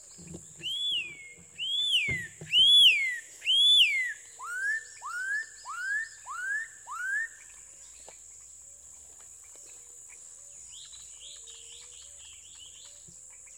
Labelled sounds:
Black-capped Donacobius (Donacobius atricapilla)